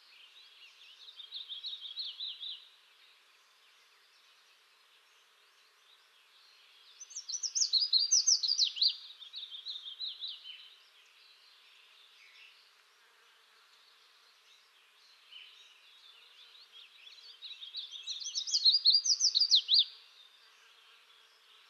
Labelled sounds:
Red-faced Warbler (Cardellina rubrifrons)
- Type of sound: song